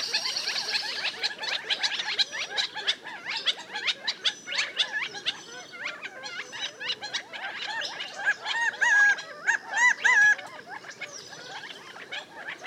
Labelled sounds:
Gambel's Quail (Callipepla gambelii)